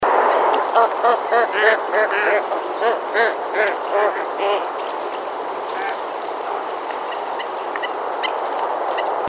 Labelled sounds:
American White Ibis (Eudocimus albus)
- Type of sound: flight call
- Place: LSU campus, Baton Rouge, EBR parish, Louisiana, United States
- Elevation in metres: 10
- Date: 2014-12-31 14:30
- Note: Vocalizations given upon take-off by a group of adults at edge of pond